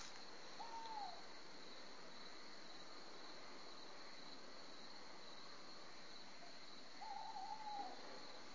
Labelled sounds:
Tawny Owl (Strix aluco)
- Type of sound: song
- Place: Vielmur-sur-Agout, Tarn, Occitanie, France
- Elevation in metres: 160
- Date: 2013-06-04 22:30